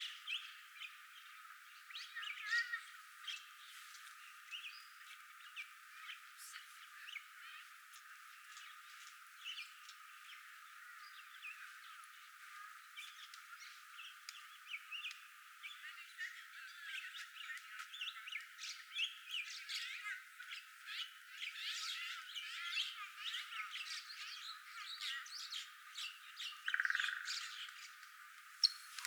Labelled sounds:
Red-billed Starling (Spodiopsar sericeus)
- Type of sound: call
- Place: Linyi People's Park (East Gate) (near Linyi Shi), Shandong Sheng, China
- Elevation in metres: 60
- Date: 2021-02-16 09:07